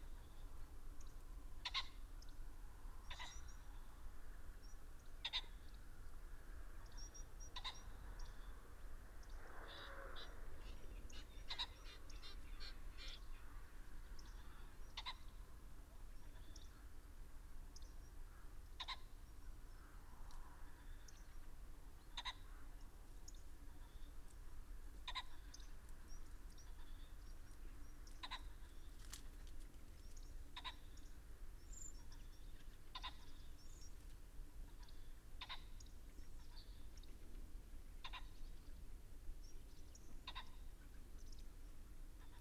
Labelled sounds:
Common Pheasant (Phasianus colchicus)
- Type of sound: call